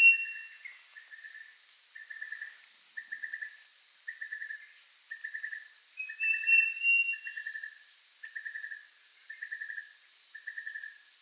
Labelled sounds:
Scaly-breasted Illadopsis (Illadopsis albipectus)
- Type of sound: song